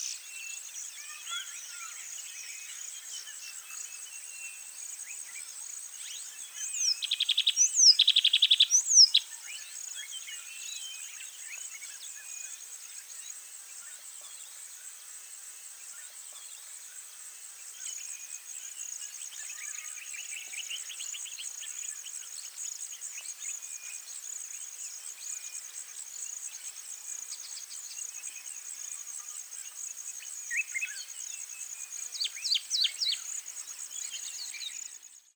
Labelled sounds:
Golden-breasted Bunting (Emberiza flaviventris)
- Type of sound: song